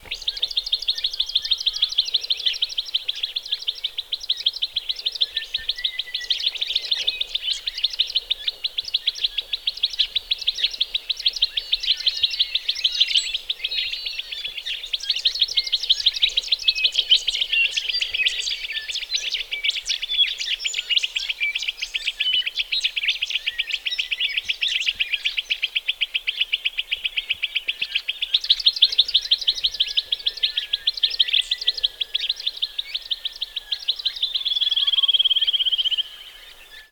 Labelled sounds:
White-winged Triller (Lalage tricolor)
- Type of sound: call, song
- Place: Bowra Station, near Cunnamulla, Queensland, Australia
- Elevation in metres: 200
- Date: 2016-09-03 06:30
- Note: Several birds 'trilling'. Songlark chimes in at 0:15 with a typical display flight call and again at 0:34 with a trill call